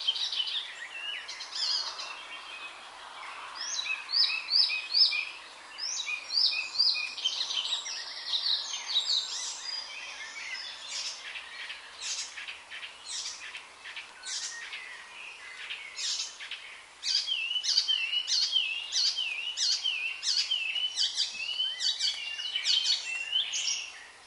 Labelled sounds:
Icterine Warbler (Hippolais icterina)
- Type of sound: song